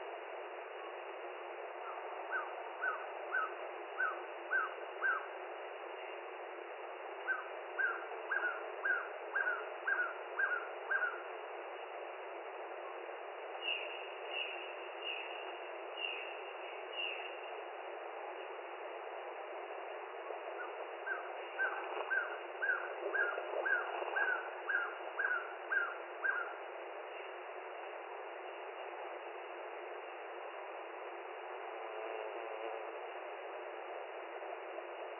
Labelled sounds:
Amazonian Trogon (Trogon ramonianus)
- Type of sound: song